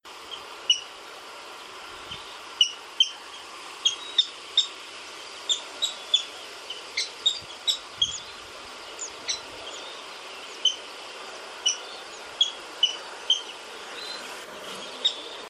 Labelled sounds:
Water Rail (Rallus aquaticus)
- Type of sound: call
- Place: Arrondissement de Brest (near Goulven), Finistere, Brittany, France
- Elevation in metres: 0
- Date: 2021-07-09 14:30